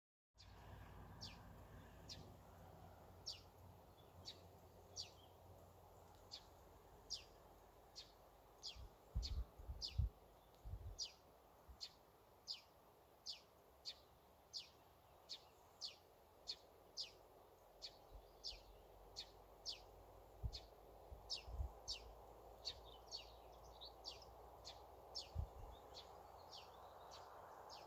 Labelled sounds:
Eurasian Tree Sparrow (Passer montanus)
- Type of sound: song
- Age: adult
- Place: San Giovanni in Fiore, Province of Cosenza, Calabria, Italy
- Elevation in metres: 1300
- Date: 2022-05-21 12:28